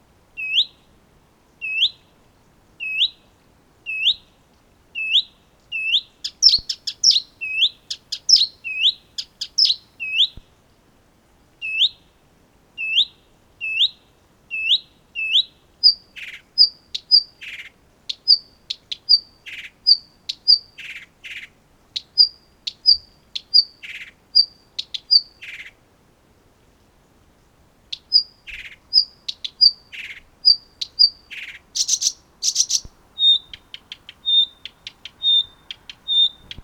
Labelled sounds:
Blyth's Reed Warbler (Acrocephalus dumetorum)
- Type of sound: song